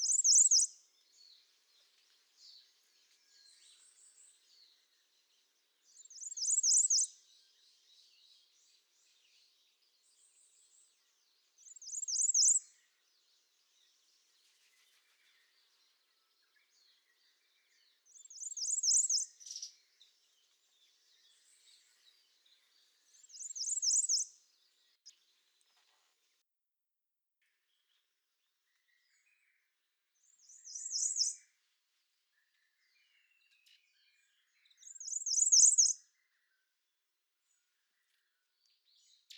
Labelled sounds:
Ijima's Leaf Warbler (Phylloscopus ijimae)